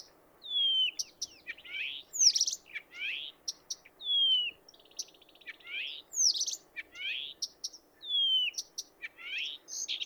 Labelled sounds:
Blyth's Reed Warbler (Acrocephalus dumetorum)
- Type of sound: song